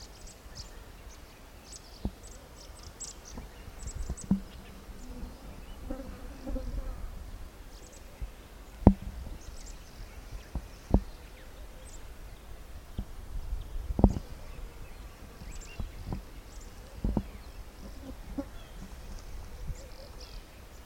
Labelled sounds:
Cape Penduline Tit (Anthoscopus minutus)
- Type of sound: call